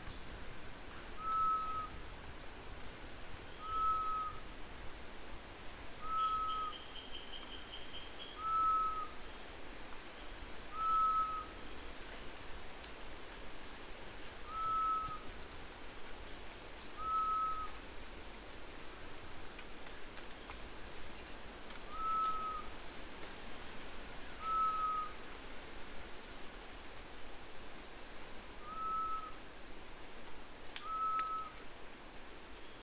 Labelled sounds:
Tawny-faced Quail (Rhynchortyx cinctus)
- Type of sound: call